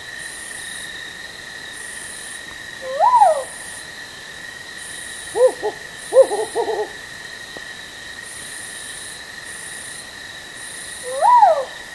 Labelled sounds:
African Wood Owl (Strix woodfordii)